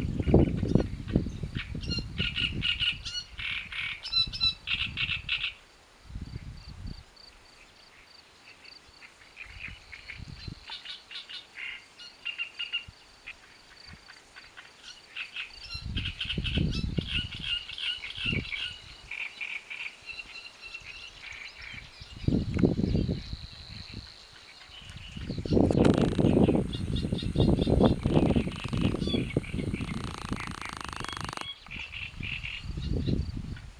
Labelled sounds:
Great Reed Warbler (Acrocephalus arundinaceus)
- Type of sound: song